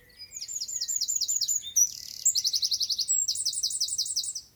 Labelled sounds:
Eurasian Wren (Troglodytes troglodytes)
- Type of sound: song
- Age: adult
- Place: Great Britain (near Austwick), North Yorkshire, England, United Kingdom
- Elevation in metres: 150
- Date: 2024-04-23 19:30
- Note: Song phrase from bird in garden at edge of village